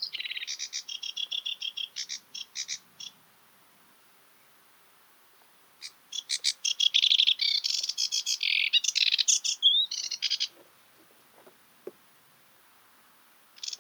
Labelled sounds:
Sedge Warbler (Acrocephalus schoenobaenus)
- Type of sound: song